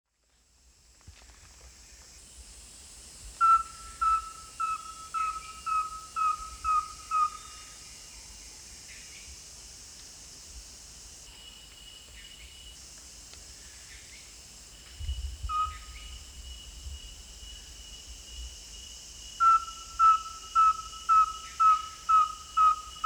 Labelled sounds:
Rusty-belted Tapaculo (Liosceles thoracicus)
- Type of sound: song
- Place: Sabalillo, Loreto, Peru
- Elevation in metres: 100